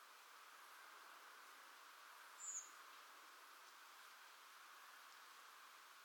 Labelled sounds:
Redwing (Turdus iliacus)
- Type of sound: nocturnal flight call
- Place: Ekolsund, Enköpings kommun, Sweden
- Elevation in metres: 10
- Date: 2021-09-27 23:00